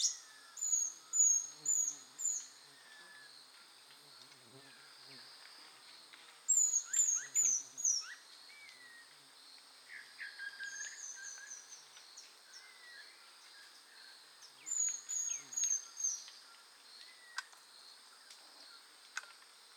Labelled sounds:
White-eyed Stipplethroat (Epinecrophylla leucophthalma)